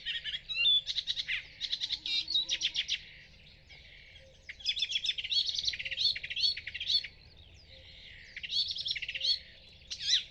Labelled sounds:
Icterine Warbler (Hippolais icterina)
- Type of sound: song